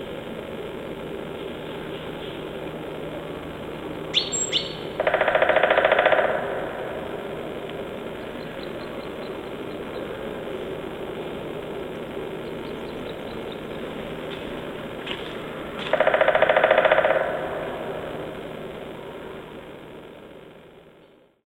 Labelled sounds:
Eurasian Three-toed Woodpecker (Picoides tridactylus)
- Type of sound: drumming